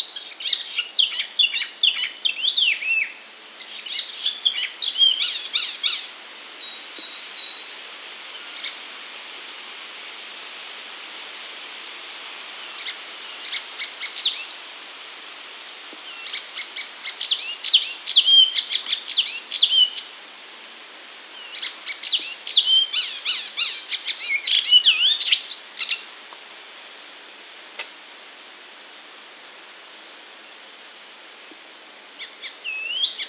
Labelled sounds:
Icterine Warbler (Hippolais icterina)
- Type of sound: song